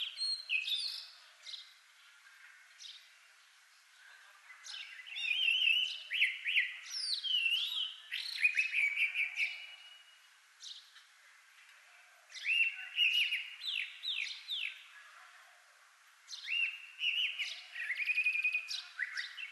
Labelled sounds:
Eurasian Tree Sparrow (Passer montanus)